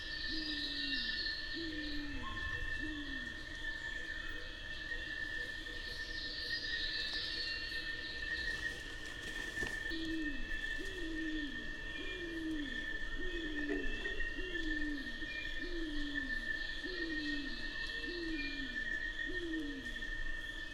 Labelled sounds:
Afep Pigeon (Columba unicincta)
- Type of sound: song
- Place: Kibale, Kamwenge, Western Region, Uganda
- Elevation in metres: 1300
- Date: 2020-03-11 07:00